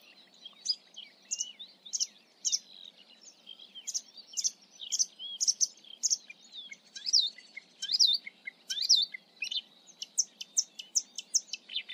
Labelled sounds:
Marsh Warbler (Acrocephalus palustris)
- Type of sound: song